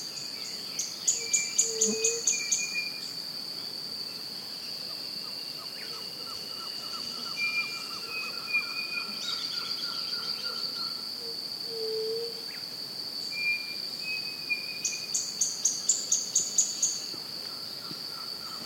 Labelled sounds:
Ochre-breasted Foliage-gleaner (Anabacerthia lichtensteini)
- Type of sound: song
- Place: Reserva Biológica das Perobas, Tuneiras do Oeste, Brazil
- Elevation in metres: 500
- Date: 2019-10-12 07:30